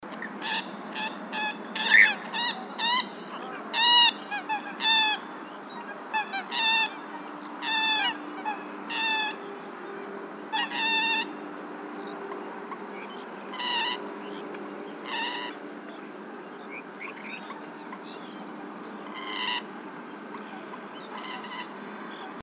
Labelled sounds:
Grey-headed Swamphen (Porphyrio poliocephalus)
- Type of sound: call
- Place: Vena Reservoir, Rohana, Nagpur, Maharashtra, India
- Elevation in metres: 340
- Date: 2014-01-25 17:08